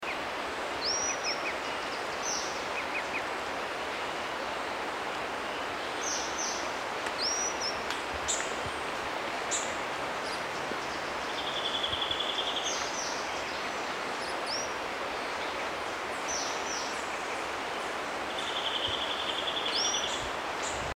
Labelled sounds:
Buff-throated Purpletuft (Iodopleura pipra)
- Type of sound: call
- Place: Caraguatatuba, Caraguatatuba, São Paulo, Brazil
- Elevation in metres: 40
- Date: 2020-06-16 07:00